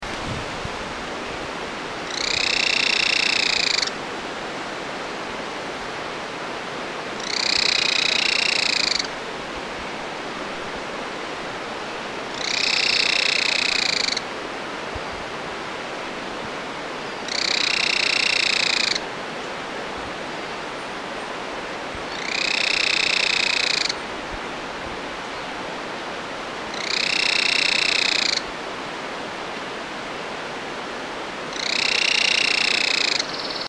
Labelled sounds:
Des Murs's Wiretail (Sylviorthorhynchus desmurii)
- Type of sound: alarm call
- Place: Chile Parque Puyehue, Chile
- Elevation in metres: 580
- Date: 2009-12-25 17:00